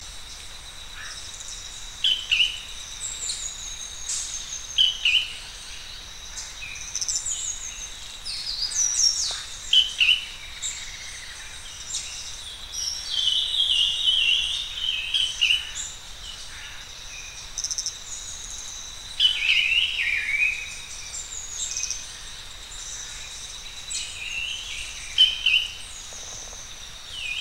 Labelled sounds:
Ferruginous Antbird (Drymophila ferruginea)
- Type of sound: song
- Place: Boa Nova humid area, Bahia, Brazil
- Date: 2004-02-06 08:30
- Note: ID certainty 100%. (Archiv. tape 309 side A track 6 seq. A)